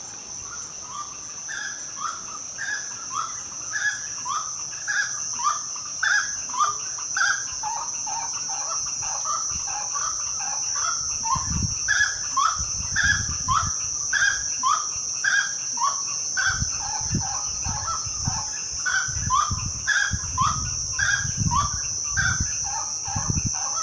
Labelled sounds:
Grey-cowled Wood Rail (Aramides cajaneus)
- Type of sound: song
- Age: adult
- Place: El Valle de Antón, Coclé Province, Panama
- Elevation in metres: 600
- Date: 2020-12-23 19:05
- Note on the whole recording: Singing in the dark, about 5 m from me